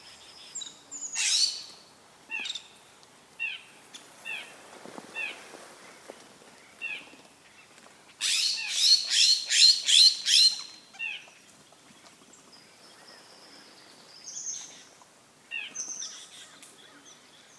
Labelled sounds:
California Scrub Jay (Aphelocoma californica)
- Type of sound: call